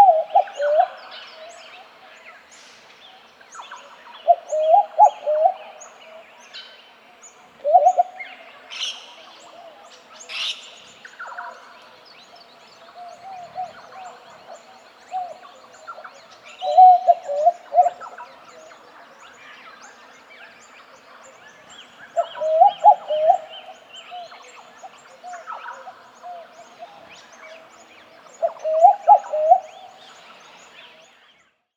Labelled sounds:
Bar-shouldered Dove (Geopelia humeralis)